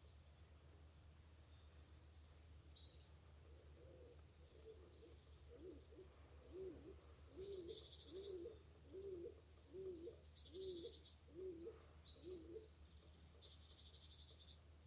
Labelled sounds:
Stock Dove (Columba oenas)
- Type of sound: song